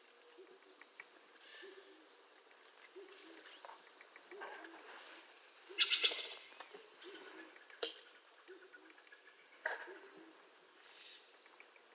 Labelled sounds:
Steller's Jay (Cyanocitta stelleri)
- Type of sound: call